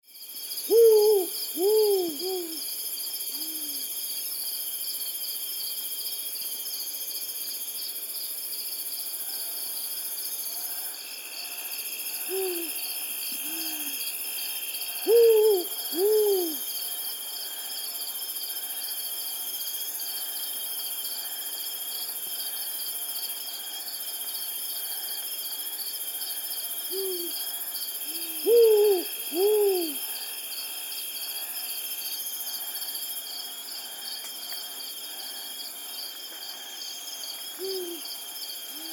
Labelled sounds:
Spotted Eagle-Owl (Bubo africanus)
- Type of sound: song
- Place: Mutinondo Wilderness area, Northern Province, Zambia
- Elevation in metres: 1500
- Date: 2021-11-07